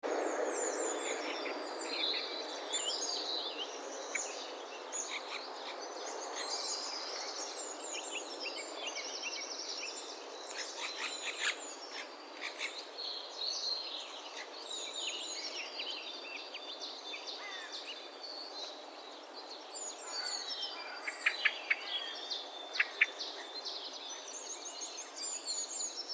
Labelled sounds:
Great Spotted Woodpecker (Dendrocopos major)
- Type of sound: subsong
- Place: Bobingen / Schwettinger -in Bayern, Germany
- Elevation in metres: 516
- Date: 2019-04-17 10:00
- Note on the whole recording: in mixed forest -- sound-was-trapped - habitat B: KUSAweiherWWNerdbeerfelHolzINband1 -place: (( kusaPOLE-WmitteBUREareal1-B1bandTOHOL ))